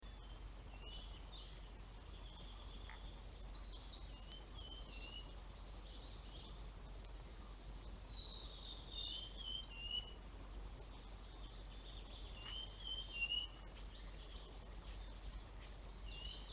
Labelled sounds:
White-gorgeted Flycatcher (Anthipes monileger)
- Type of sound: song
- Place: Loleygaon, West Bengal, India
- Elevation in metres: 1700
- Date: 2018-04-15 08:54